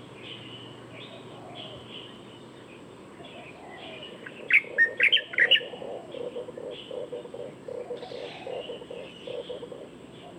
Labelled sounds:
Light-vented Bulbul (Pycnonotus sinensis)